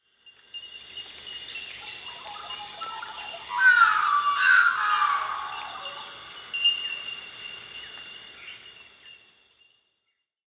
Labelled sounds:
Australian Magpie (Gymnorhina tibicen)
- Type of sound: song
- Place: Dharug National Park (near Gunderman), New South Wales, Australia
- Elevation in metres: 220
- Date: 2015-03-20 07:00